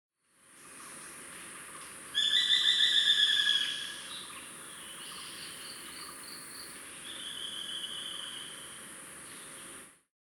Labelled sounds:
Rufous Woodpecker (Micropternus brachyurus)
- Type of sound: song
- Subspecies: badius
- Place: Fraser's Hill, Pahang, Malaysia
- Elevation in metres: 1200
- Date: 2019-09-12 09:00